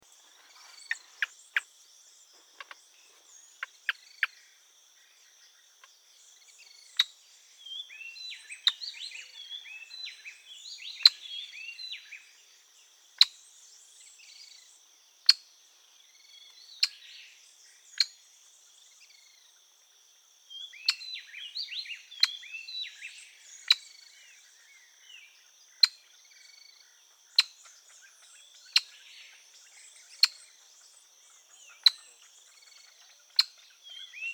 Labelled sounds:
Maranon Crescentchest (Melanopareia maranonica)
- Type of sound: call
- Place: Las Juntas, Cajamarca, Peru
- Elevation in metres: 600
- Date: 2010-01-06 0:30